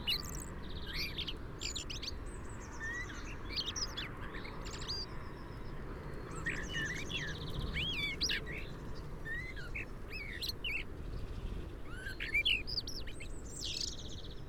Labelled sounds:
Common Blackbird (Turdus merula)
- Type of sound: song